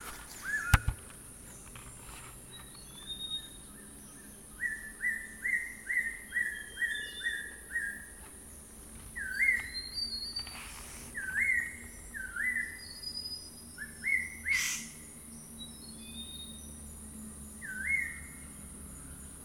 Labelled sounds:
Chestnut-hooded Laughingthrush (Pterorhinus treacheri)
- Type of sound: song
- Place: Liwagu River trail, Mount Kinabalu, Sabah, Borneo, Malaysia
- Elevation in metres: 1700
- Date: 2020-03-14 11:03